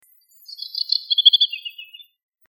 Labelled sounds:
Aquatic Warbler (Acrocephalus paludicola)
- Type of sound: song
- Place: Šilutės seniūnija, Šilutės rajono savivaldybė, Klaipėdos apskritis, Lithuania
- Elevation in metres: 0
- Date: 2022-05-26 22:10